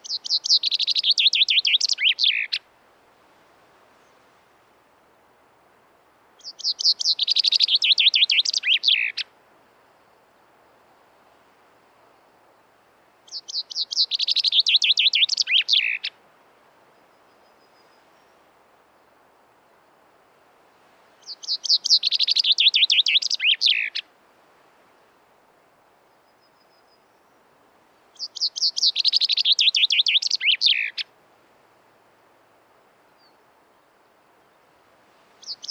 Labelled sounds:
Common Chaffinch (Fringilla coelebs)
- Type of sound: song